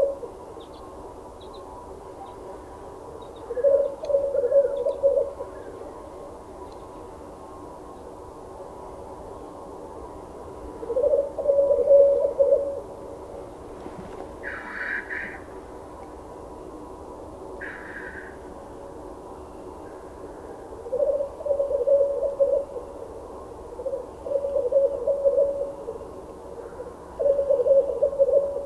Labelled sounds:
Black Grouse (Lyrurus tetrix)
- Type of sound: song